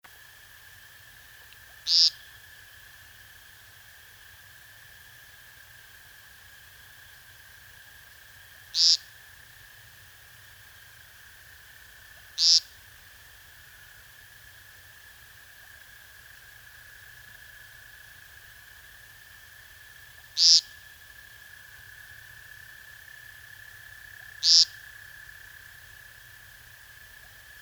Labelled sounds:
American Woodcock (Scolopax minor)
- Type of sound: call
- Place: Tama (near Burlington), Des Moines, Iowa, United States
- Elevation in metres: 220
- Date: 2019-04-16 23:00
- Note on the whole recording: About 30ft away in tall grass prairie